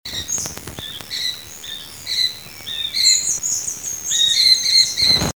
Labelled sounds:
Blue-fronted Parrotlet (Touit dilectissimus)
- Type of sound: call
- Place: Altos del Torreon, Altos de Cerro Azul, Eastern Panama, Panama
- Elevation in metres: 800
- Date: 2013-02-23 07:00
- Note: At least two birds at roost before flying off